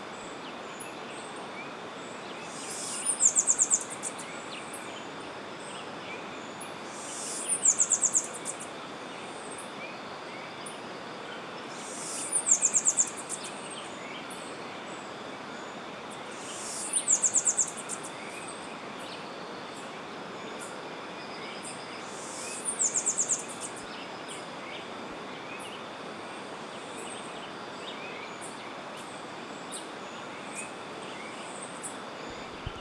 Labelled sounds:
Bananaquit (Coereba flaveola)
- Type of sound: song